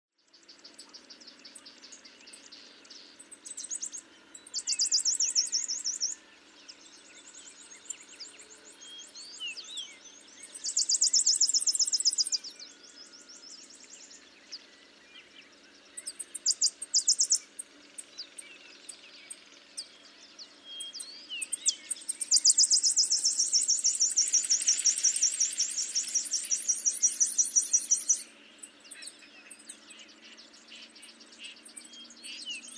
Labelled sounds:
Grassland Yellow Finch (Sicalis luteola)
- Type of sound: song
- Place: Guasca wetlands, Cundinamarca, Colombia
- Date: 2021-11-27 06:00